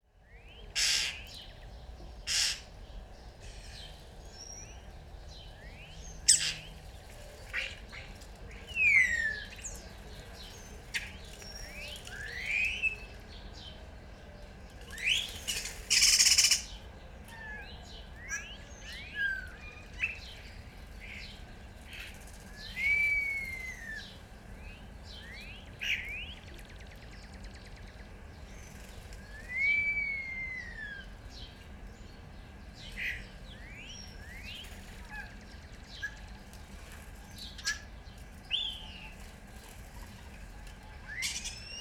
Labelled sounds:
Common Starling (Sturnus vulgaris)
- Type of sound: call, imitation, song
- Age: adult
- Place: Toronto, Toronto Division, Ontario, Canada
- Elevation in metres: 120
- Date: 2021-03-27 12:00
- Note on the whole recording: High in tree. Homemade parabolic with EM272s